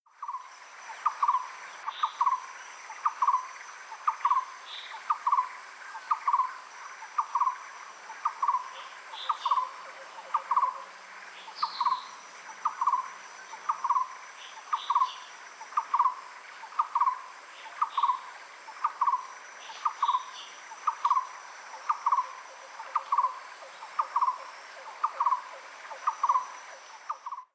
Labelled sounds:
Black-browed Barbet (Psilopogon oorti)
- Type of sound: song
- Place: Fraser's Hill, Pahang, Malaysia
- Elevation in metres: 820
- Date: 1988-02-14 16:30